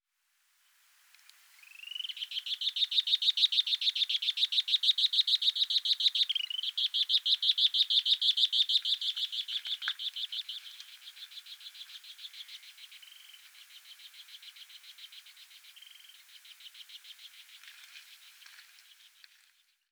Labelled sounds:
Rufous-banded Miner (Geositta rufipennis)
- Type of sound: song
- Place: El Juncal, Chile
- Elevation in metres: 2300
- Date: 2023-11-18 11:30